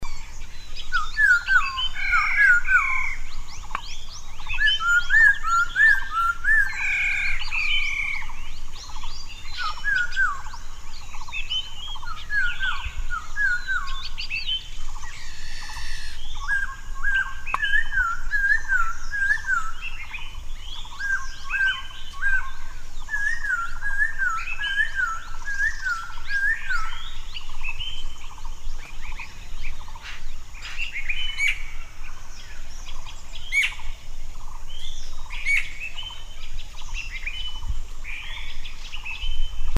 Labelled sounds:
Chestnut-backed Laughingthrush (Pterorhinus nuchalis)
- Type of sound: call
- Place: Digboi Oilfields, Assam, India
- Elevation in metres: 240
- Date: 2011-04-09 07:40
- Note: sometimes placed in genus Dryonastes